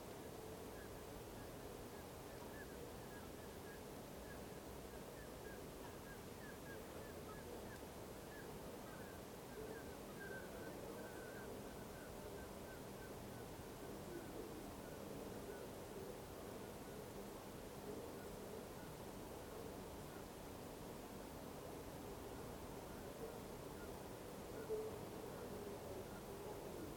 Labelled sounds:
Common Scoter (Melanitta nigra)
- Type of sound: call, flight call, nocturnal flight call
- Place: Filey, North Yorkshire, England, United Kingdom
- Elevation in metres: 50
- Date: 2024-03-22 20:39